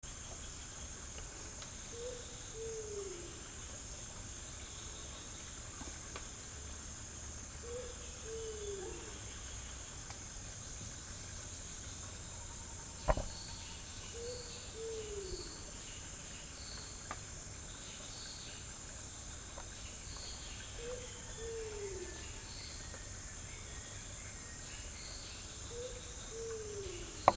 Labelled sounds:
Bornean Ground Cuckoo (Carpococcyx radiceus)
- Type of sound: call
- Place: Sukau, Lower Kinabatangan River, Sabah, Borneo, Malaysia
- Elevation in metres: 10
- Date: 2012-10-25 08:00
- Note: Menanggul River. Seen from the boat. Two birds were calling each side of the river. They were still calling when we left